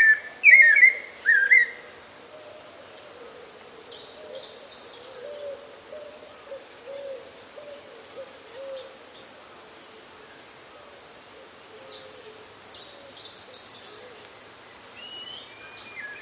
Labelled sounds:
White-necked Thrush (Turdus albicollis)